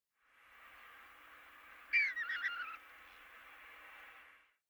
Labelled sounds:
Bonaparte's Gull (Chroicocephalus philadelphia)
- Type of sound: flight call
- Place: Salton Sea rock wall, Calipatria, Imperial Co, California, United States
- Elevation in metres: -70
- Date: 2013-04-19 06:30
- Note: called at takeoff from the sea